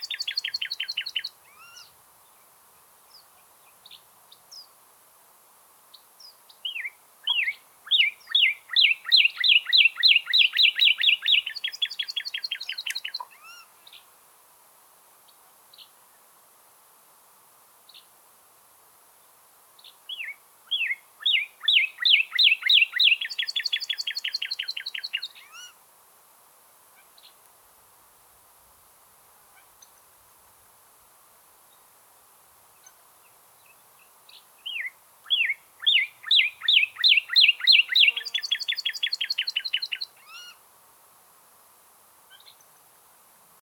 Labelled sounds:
Northern Cardinal (Cardinalis cardinalis)
- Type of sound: song